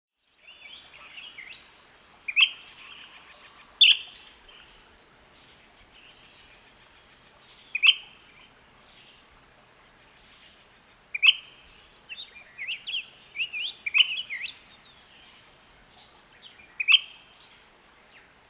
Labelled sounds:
Ash-throated Flycatcher (Myiarchus cinerascens)
- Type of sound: call
- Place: Lost Maples State Natural Area, Texas, United States
- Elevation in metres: 700
- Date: 2012-04-09 08:06